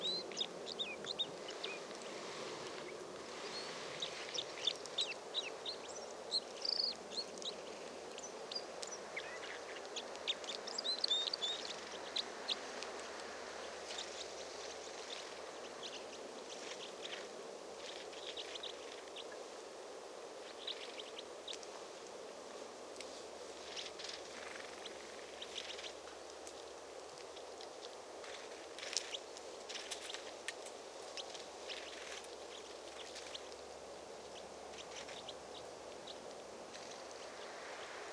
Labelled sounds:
Red Crossbill (Loxia curvirostra)
- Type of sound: call, song
- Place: Gambaiseuil, Yvelines, Île-de-France, France
- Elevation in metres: 150
- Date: 2019-12-28 09:00